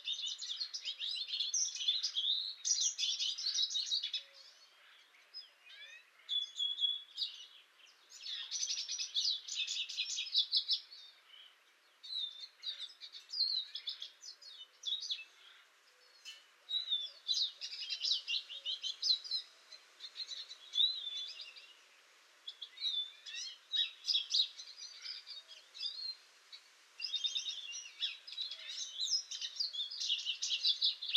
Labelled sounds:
Lesser Goldfinch (Spinus psaltria)
- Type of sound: song